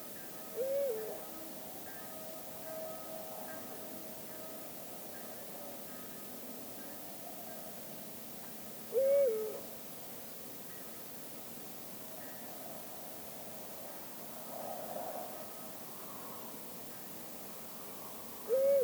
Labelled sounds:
Eurasian Eagle-Owl (Bubo bubo)
- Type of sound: song